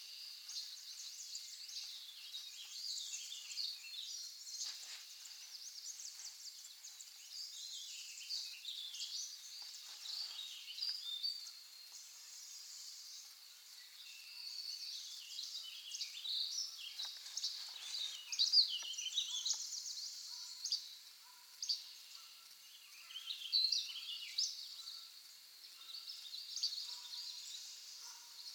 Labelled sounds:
Warbling Vireo (Vireo gilvus)
- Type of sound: song
- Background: Empidonax minimus (Least Flycatcher)
- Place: Watts Flats Wildlife Management Area, Harmony Township (near Panama), Chautauqua County, New York, United States
- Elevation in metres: 440
- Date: 2019-05-09 07:30
- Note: 10db boost & High Pass Filter Used